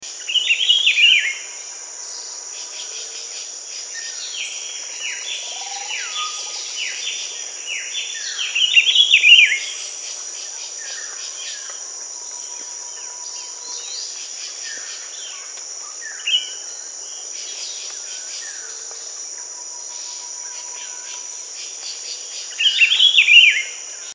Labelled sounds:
Rufous-browed Peppershrike (Cyclarhis gujanensis)
- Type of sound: song
- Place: Venezuela Turiamo Road, PN Henri Pittier, Aragua, Venezuela
- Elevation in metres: 100
- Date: 2006-12-22 09:00